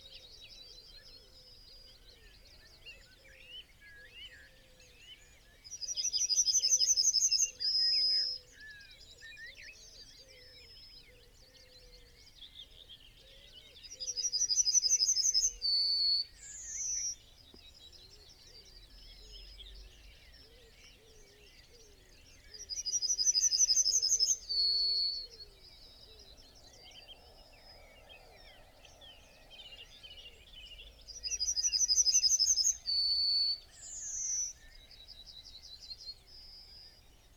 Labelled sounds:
Yellowhammer (Emberiza citrinella)
- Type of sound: song